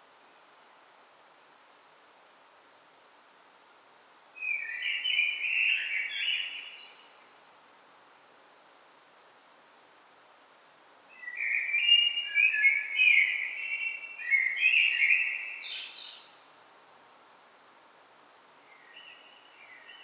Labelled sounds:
Common Blackbird (Turdus merula)
- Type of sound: song